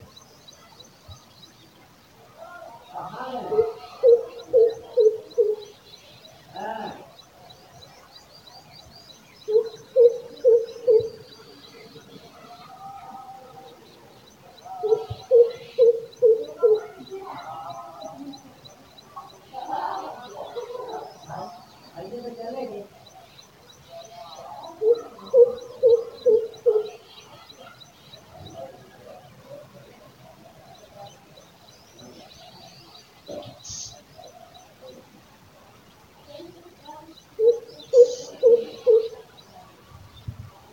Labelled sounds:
Greater Coucal (Centropus sinensis)
- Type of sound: song
- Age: adult
- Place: Koshta, Rewa, Madhya Pradesh, India
- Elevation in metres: 320
- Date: 2021-03-19 08:30